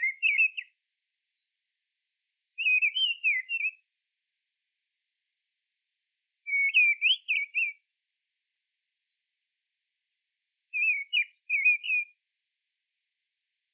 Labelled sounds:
Mistle Thrush (Turdus viscivorus)
- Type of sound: song